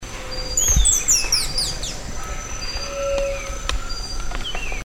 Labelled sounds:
Glittering-throated Emerald (Chionomesa fimbriata)
- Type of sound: song
- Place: San Jose de Guaviare - Departamento del Guaviare, Colombia
- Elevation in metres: 50
- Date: 2012-06-28 06:08